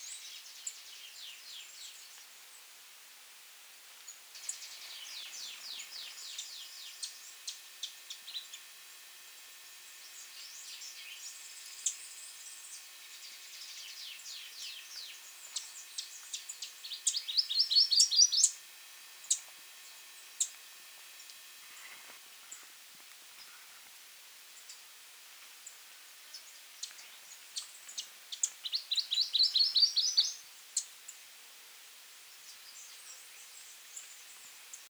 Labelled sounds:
Black-crested Warbler (Myiothlypis nigrocristata)
- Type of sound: song